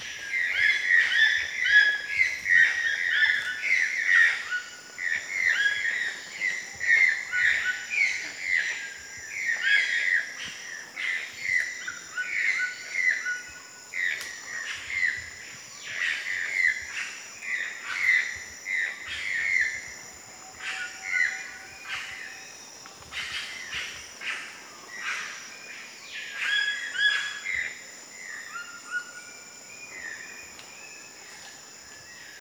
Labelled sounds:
Channel-billed Toucan (Ramphastos vitellinus)